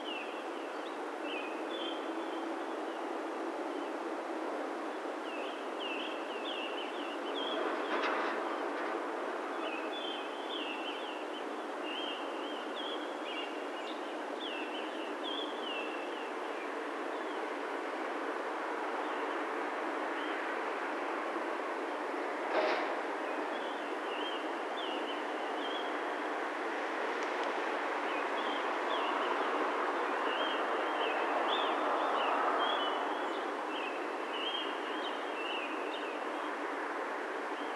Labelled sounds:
Austral Thrush (Turdus falcklandii)